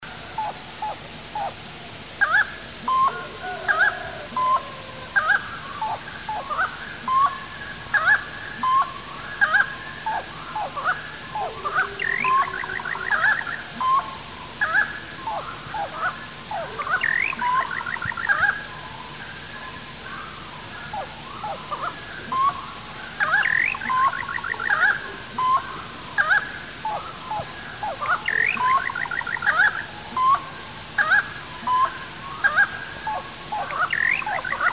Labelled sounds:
Grey-cowled Wood Rail (Aramides cajaneus)
- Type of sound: duet
- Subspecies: cajaneus
- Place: Salta: Vaqueros at Río Los Yacones, Argentina
- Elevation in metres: 1300
- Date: 2015-10-27 05:50